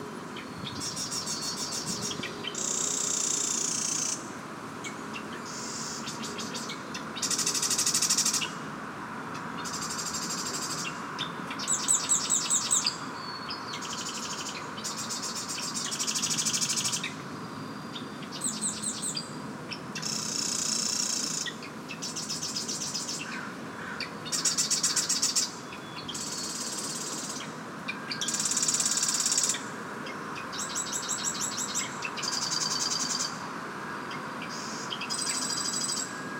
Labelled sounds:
Marsh Wren (Cistothorus palustris)